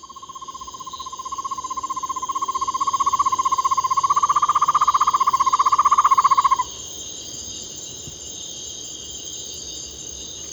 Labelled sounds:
Buff-fronted Owl (Aegolius harrisii)
- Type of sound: song
- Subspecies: iheringi
- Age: adult
- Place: Damião, Paraíba, Brazil
- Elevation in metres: 600
- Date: 2022-10-31 19:00